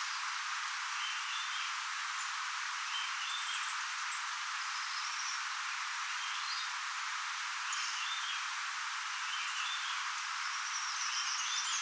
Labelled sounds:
Three-striped Warbler (Basileuterus tristriatus)
- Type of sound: song